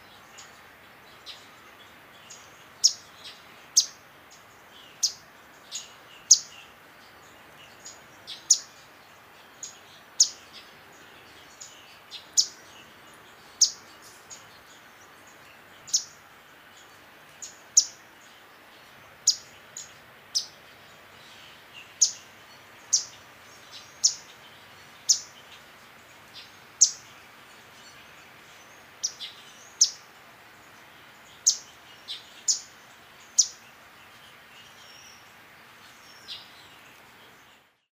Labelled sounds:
Yellow-throated Warbler (Setophaga dominica)
- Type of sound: call
- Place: Jetty Park, Port Canaveral, Florida, United States
- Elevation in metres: 0
- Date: 2016-01-16 08:24